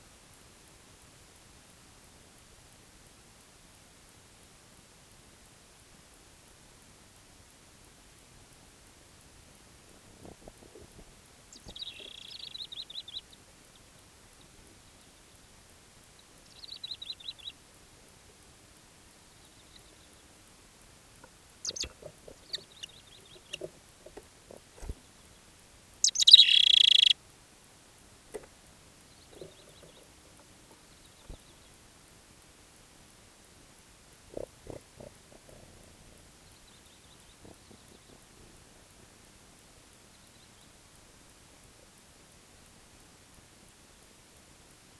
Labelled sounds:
Streaked Scrub Warbler (Scotocerca inquieta)
- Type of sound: song
- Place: Ramat Negev Regional Council, Southern District, Israel
- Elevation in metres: 550
- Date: 2023-06-24 06:48
- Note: Bird very close to Audiomoth during one strophe